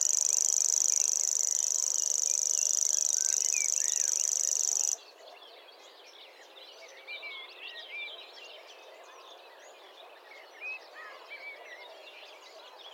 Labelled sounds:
Common Grasshopper Warbler (Locustella naevia)
- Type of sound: song